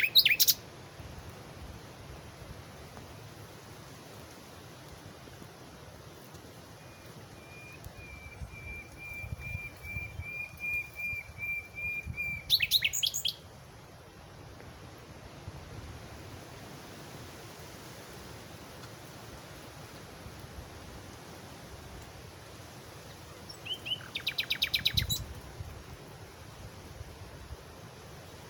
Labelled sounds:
Common Nightingale (Luscinia megarhynchos)
- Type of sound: song